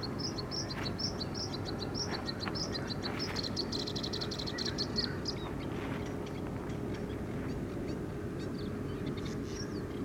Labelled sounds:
Bluethroat (Luscinia svecica)
- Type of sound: song